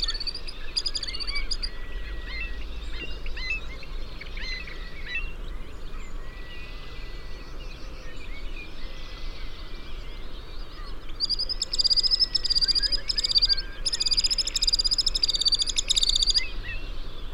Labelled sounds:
Common Sandpiper (Actitis hypoleucos)